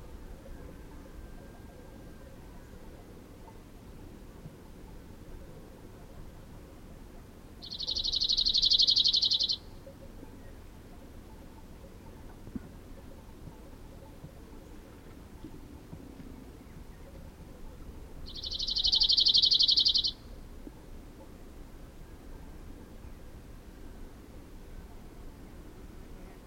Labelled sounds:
Cirl Bunting (Emberiza cirlus)
- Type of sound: song